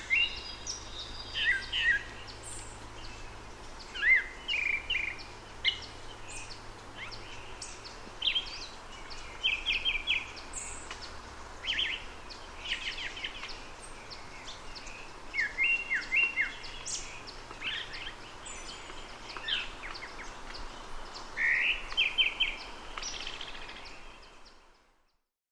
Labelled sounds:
Black Thrush (Turdus infuscatus)
- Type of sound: song